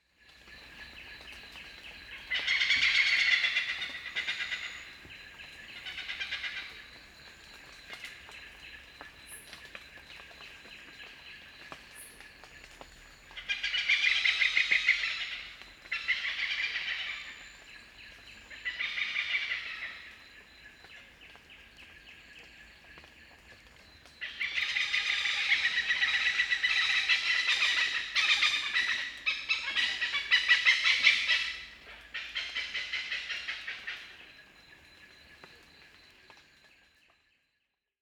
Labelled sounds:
Oriental Pied Hornbill (Anthracoceros albirostris)
- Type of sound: call
- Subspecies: albirostris
- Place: Kaeng Krachan National Park, Ban Krang, KM 15-18, Phetchaburi, Thailand
- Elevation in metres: 320
- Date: 2017-12-11 07:30